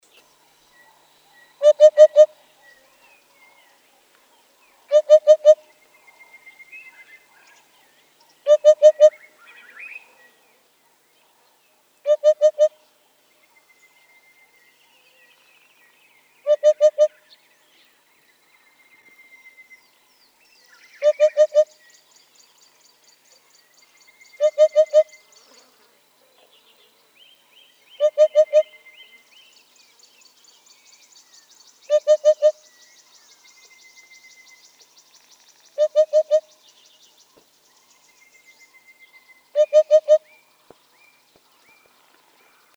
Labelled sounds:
African Hoopoe (Upupa africana)
- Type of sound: song
- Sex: male
- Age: adult
- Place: Goinha, Gorongosa, Sofala Province, Mozambique
- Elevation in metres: 20
- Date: 2012-12-17 10:00